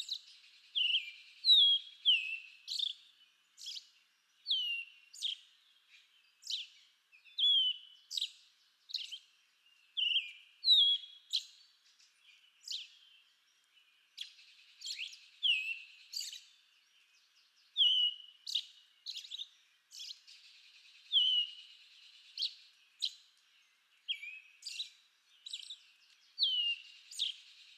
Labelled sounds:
American Robin (Turdus migratorius)
- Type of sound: song